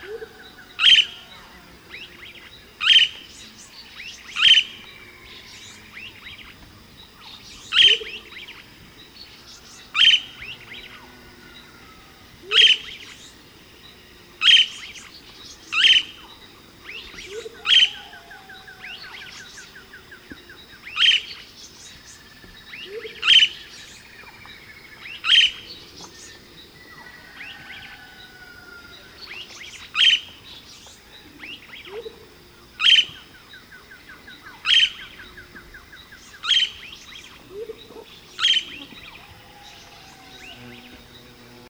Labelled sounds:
Boat-billed Flycatcher (Megarynchus pitangua)
- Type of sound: dawn song